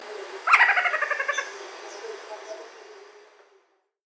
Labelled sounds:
Golden-headed Quetzal (Pharomachrus auriceps)
- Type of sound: call
- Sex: male
- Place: Septimo Paraiso, Mindo, Pichincha, Ecuador
- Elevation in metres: 1400
- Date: 2017-10-05 13:00